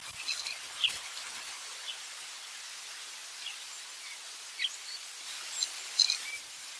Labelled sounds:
Masked Woodswallow (Artamus personatus)
- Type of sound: call
- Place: Victoria; Hatta-Kulkyne National Park, N, Australia
- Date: 2000-01-04
- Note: Previously published on AVoCet as AV4847. GPS: GeoHack. noise reduction